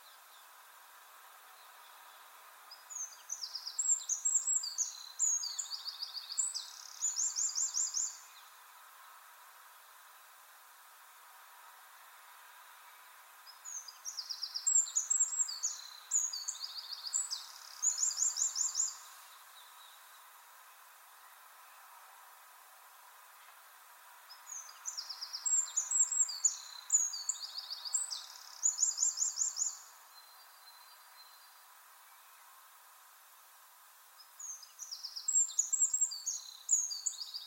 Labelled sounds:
Eurasian Wren (Troglodytes troglodytes)
- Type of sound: song